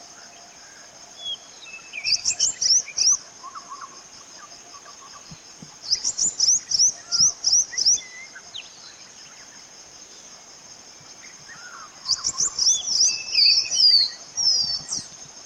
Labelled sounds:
Red-throated Sunbird (Anthreptes rhodolaemus)
- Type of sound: call